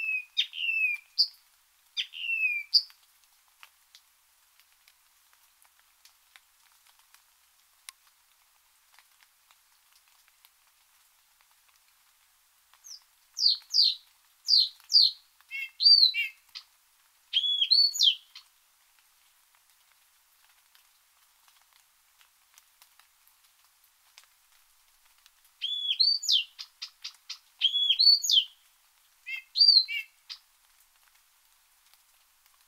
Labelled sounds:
Blyth's Reed Warbler (Acrocephalus dumetorum)